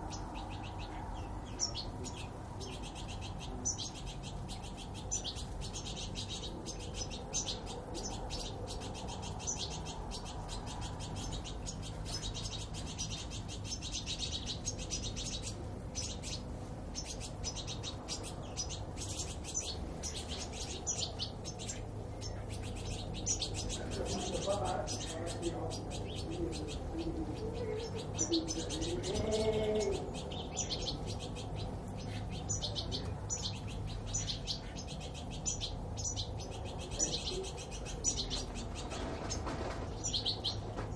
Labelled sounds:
European Goldfinch (Carduelis carduelis)